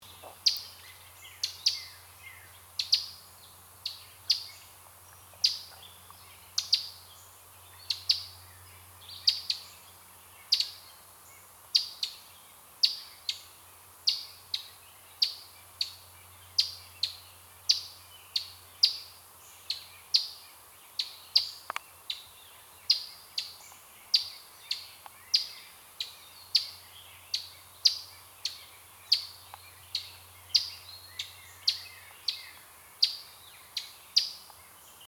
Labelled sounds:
Kentucky Warbler (Geothlypis formosa)
- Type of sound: alarm call, call
- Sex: female, male
- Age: adult
- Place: Stephens State Forest - Thousand Acre Unit, Monroe County, Iowa, United States
- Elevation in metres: 300
- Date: 2023-07-15 08:00
- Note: Pair, about 10m away in deciduous forest, seemingly agitated and presumably near nest